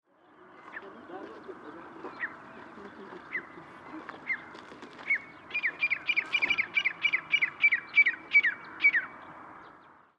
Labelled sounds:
Grey Francolin (Ortygornis pondicerianus)
- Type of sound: song
- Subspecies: mecranensis
- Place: Minab, Hormozgan Province, Iran
- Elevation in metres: 40
- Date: 2017-04-10 18:20